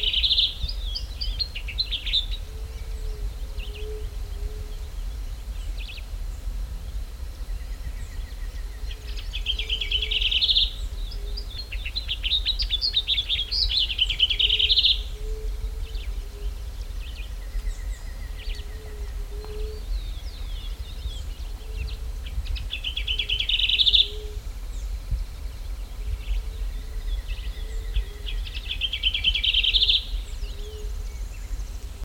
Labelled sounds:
Two-banded Warbler (Myiothlypis bivittata)
- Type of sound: duet